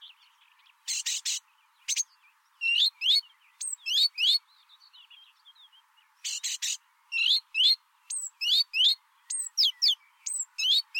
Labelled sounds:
Marsh Warbler (Acrocephalus palustris)
- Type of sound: song